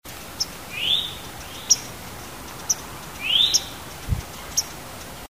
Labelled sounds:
Eastern Towhee (Pipilo erythrophthalmus)
- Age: adult
- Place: St. Marks NWR, Wakulla County, Florida, United States
- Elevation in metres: 0
- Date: 2017-12-30 09:18